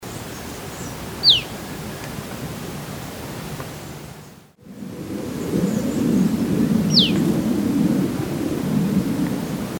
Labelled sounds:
Bolivian Tyrannulet (Zimmerius bolivianus)
- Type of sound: call
- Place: Cochabamba: Tablas Monte road 6, Bolivia
- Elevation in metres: 2605
- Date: 2023-01-19 11:00